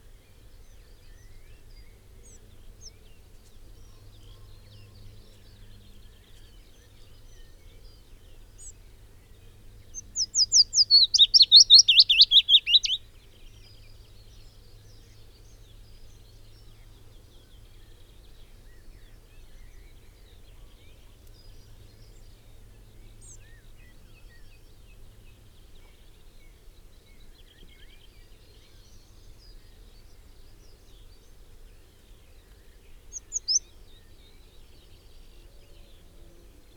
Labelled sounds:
Willow Warbler (Phylloscopus trochilus)